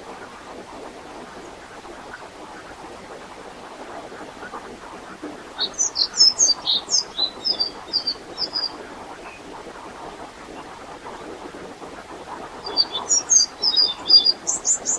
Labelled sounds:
Semicollared Flycatcher (Ficedula semitorquata)